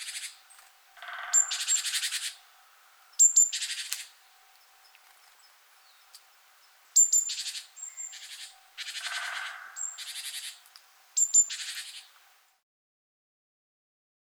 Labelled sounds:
Great Tit (Parus major)